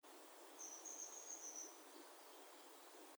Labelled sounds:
Common Kingfisher (Alcedo atthis)
- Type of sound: flight call
- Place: Bobingen / Schwettinger -in Bayern, Germany
- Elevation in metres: 516
- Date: 2018-11-09